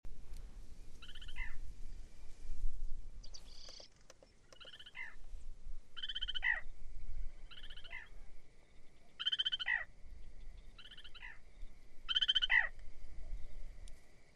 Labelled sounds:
Black Rail (Laterallus jamaicensis)
- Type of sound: song
- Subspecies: tuerosi
- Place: Mirador area N Ondores, Lago Junin, Junin dept., Peru
- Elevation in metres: 4100
- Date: 2016-08-04 18:00
- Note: Two birds responding to playback, but neither seen